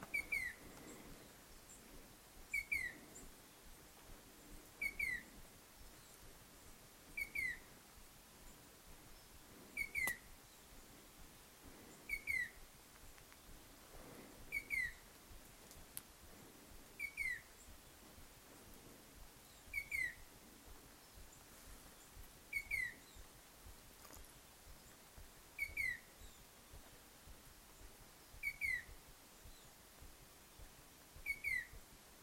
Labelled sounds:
Bolivian Antpitta (Grallaria cochabambae)
- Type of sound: song
- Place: Bolivia Presa Corani, KM65 Villa Tunari road, dpto. Cochabamba, Bolivia
- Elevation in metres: 3213
- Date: 2011-09-26 08:23